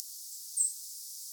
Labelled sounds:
Song Sparrow (Melospiza melodia)
- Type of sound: flight call
- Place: Ernest Oros Nature Preserve, Avenel, New Jersey, United States
- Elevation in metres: 0
- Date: 2022-01-03 07:30